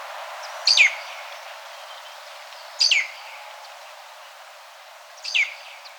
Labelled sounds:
Tawny Antpitta (Grallaria quitensis)
- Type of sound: call
- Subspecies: quitensis
- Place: Papallacta, Napo, Ecuador
- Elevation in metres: 3100
- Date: 2002-11-16 00:00